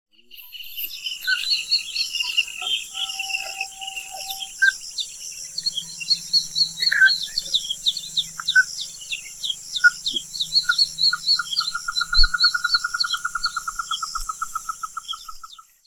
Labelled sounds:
Ruddy-breasted Crake (Zapornia fusca)
- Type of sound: call
- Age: adult
- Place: Deva Talpad, Anand, Gujarat, India
- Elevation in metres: 30
- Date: 2021-06-19 18:00